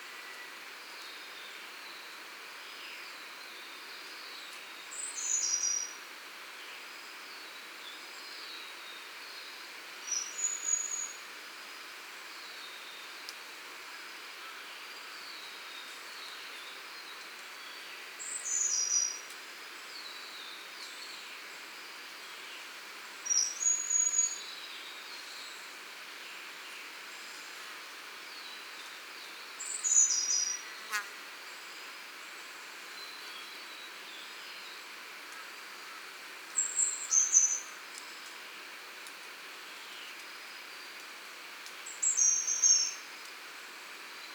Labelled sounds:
Snowy-browed Flycatcher (Ficedula hyperythra)
- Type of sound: song